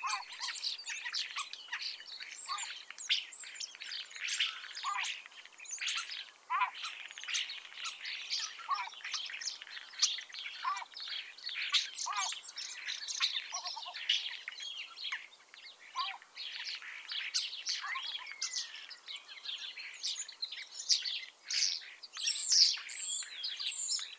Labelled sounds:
Common Starling (Sturnus vulgaris)
- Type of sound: song